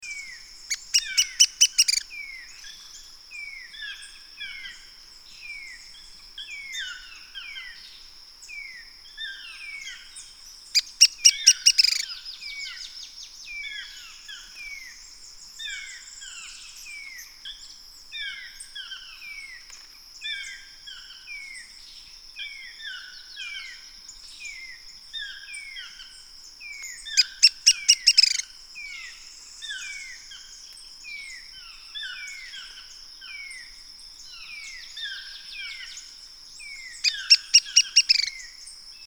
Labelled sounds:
Plumbeous-crowned Tyrannulet (Phyllomyias plumbeiceps)
- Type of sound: song
- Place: Wildsumaco, 5km NW Guagua Sumaco, Napo, Ecuador
- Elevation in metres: 1450
- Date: 2011-01-27 16:00
- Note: natural song; from a individual in a large mixed species flock